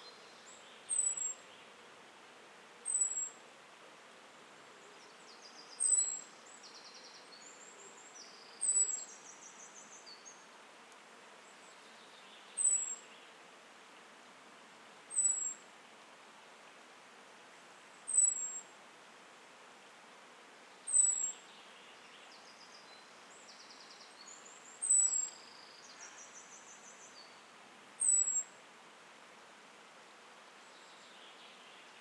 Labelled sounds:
European Robin (Erithacus rubecula)
- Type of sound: alarm call